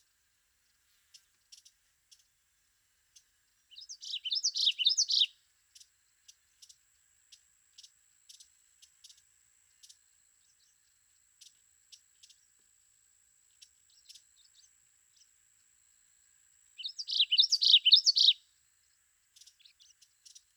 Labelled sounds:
Common Yellowthroat (Geothlypis trichas)
- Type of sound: song